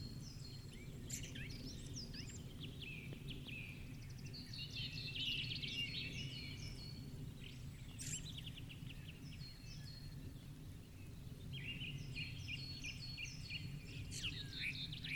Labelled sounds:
Ring Ouzel (Turdus torquatus)
- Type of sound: Song